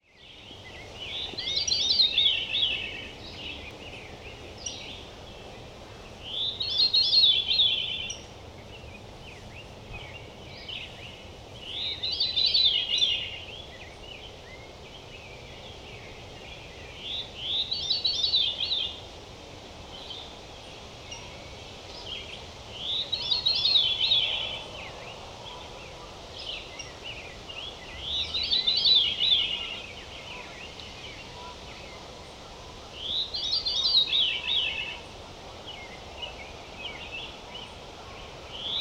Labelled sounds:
Veery (Catharus fuscescens)
- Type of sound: song
- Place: Waterloo, Jackson County, Michigan, United States
- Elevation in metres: 300
- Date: 2023-05-18 07:30